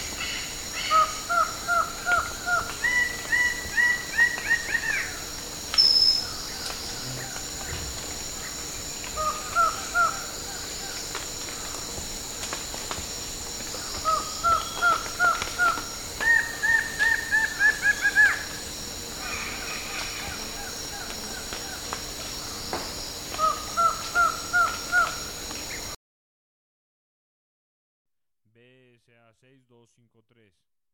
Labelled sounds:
White-shouldered Antshrike (Thamnophilus aethiops)